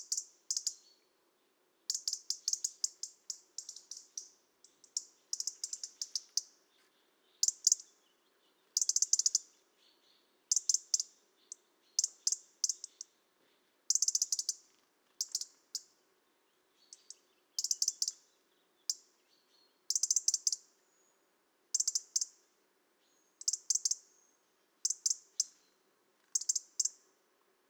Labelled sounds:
European Robin (Erithacus rubecula)
- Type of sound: alarm call